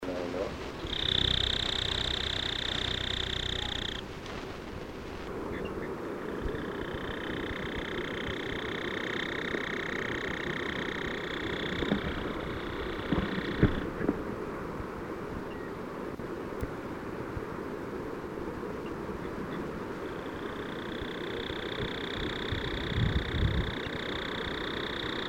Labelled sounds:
Paramo Tapaculo (Scytalopus opacus)
- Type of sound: song
- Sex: male
- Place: Carchi: Aguas Hediondas, Páramo El Angel, Ecuador
- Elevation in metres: 3600
- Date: 1990-11-16
- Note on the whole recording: Same bird as XC40724. Collected (ZMUC 80133). Tape ref. XIB 368-382